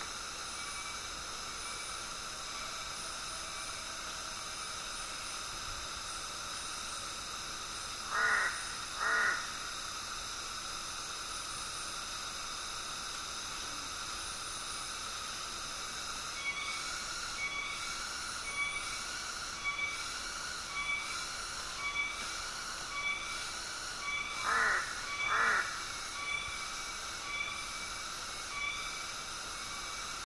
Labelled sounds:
Large-billed Crow (Corvus macrorhynchos)
- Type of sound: call